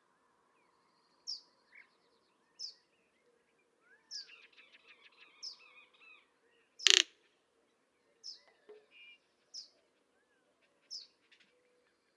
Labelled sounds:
Greater Roadrunner (Geococcyx californianus)
- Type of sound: bill rattle